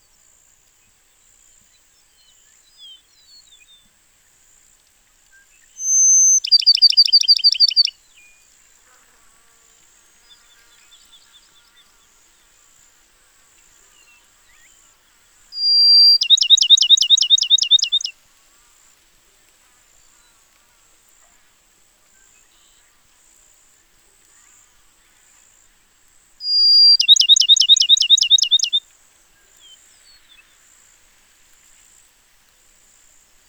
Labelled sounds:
Bachman's Sparrow (Peucaea aestivalis)
- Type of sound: song